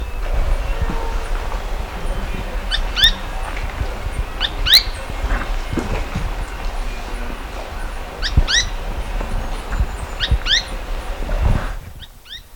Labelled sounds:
Azara's Spinetail (Synallaxis azarae)
- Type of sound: song
- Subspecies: media
- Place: Bellavista, Tandayapa, Ecuador
- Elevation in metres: 2200
- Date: 1998-03-02